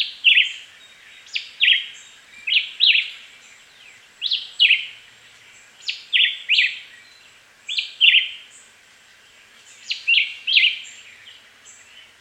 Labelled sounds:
Black-whiskered Vireo (Vireo altiloquus)
- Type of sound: song